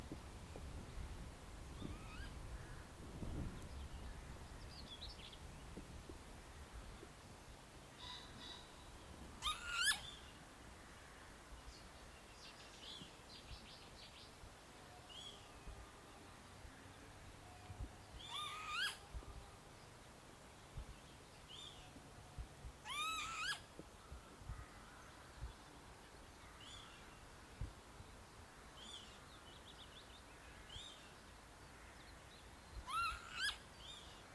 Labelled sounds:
Northern Lapwing (Vanellus vanellus)
- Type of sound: call
- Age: adult
- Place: Arrondissement d'Abbeville (near Noyelles-sur-Mer), Somme, Hauts-de-France, France
- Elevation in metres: 0
- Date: 2022-05-28 14:45